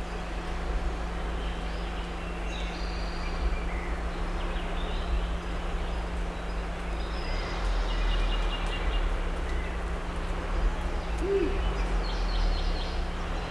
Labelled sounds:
Ural Owl (Strix uralensis)